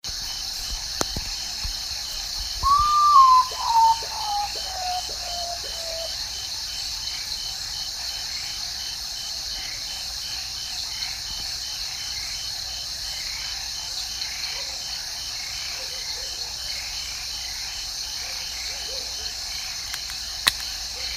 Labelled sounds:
Common Potoo (Nyctibius griseus)
- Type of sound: song
- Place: Sargento Cabral, Chaco, Argentina
- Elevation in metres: 80
- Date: 2016-11-09 21:00
- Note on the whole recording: Typical song from a small patch of forest in between a road and a pasture, bird about 15ft away. Amplified with Audacity